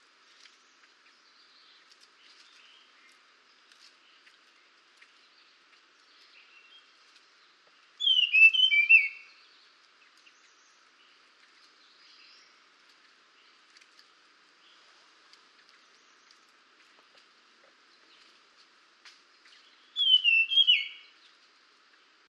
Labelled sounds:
Dusky Fulvetta (Schoeniparus brunneus)
- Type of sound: song